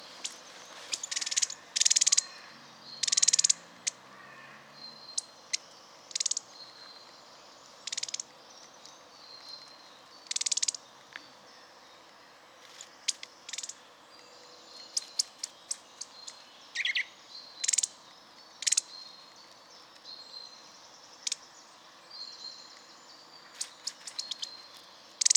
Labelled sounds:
Eurasian Nuthatch (Sitta europaea)
- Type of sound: alarm call, call, flight call, rattles, tsew
- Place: Ville-d'Avray, Hauts-de-Seine, Île-de-France, France
- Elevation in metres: 130
- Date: 2020-03-20 06:30